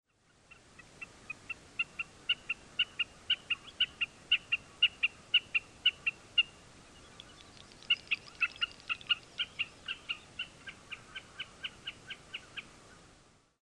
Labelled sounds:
Common Snipe (Gallinago gallinago)
- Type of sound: song
- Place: Hjälstaviken, Uppland, Sweden
- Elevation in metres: 50
- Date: 2012-05-06 22:10